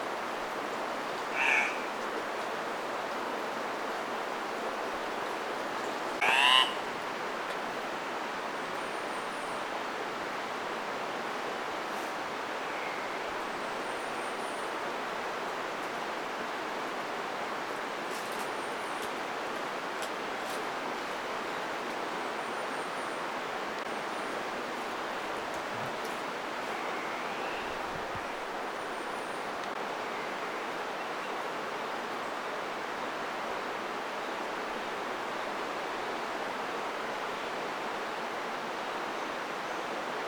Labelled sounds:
Andean Cock-of-the-rock (Rupicola peruvianus)
- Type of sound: song